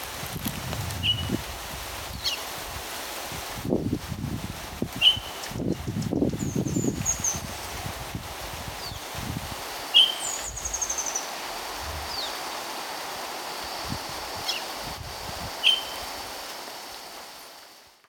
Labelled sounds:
Black-cowled Oriole (Icterus prosthemelas)
- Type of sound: subsong